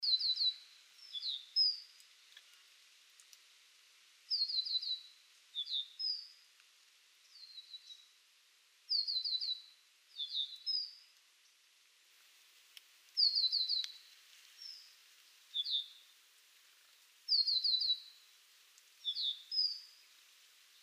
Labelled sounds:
West Mexican Euphonia (Euphonia godmani)
- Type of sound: call
- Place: Cañón Cieneguilla, Alamos, Sonora, MX, Mexico
- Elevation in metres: 400
- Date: 2014-12-17 10:03
- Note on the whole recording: two male Scrub Euphonia giving a variety of calls (1-5 notes); different individuals (No 2, 2nd recording of them) from recorded earlier; godmani